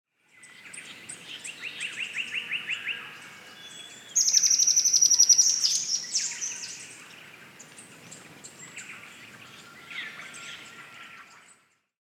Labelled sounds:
Red-browed Treecreeper (Climacteris erythrops)
- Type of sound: song
- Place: Mummel Gulf National Park, New South Wales, Australia
- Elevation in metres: 1200
- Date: 2020-06-25 08:30